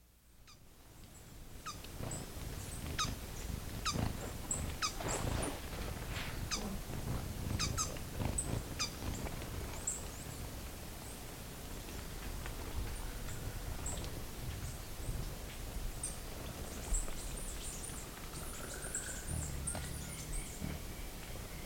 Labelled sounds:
Buff-winged Starfrontlet (Coeligena lutetiae)
- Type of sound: call
- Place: La Cristalina, Aranzazu, Caldas, Colombia
- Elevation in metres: 3100
- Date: 2002-02-22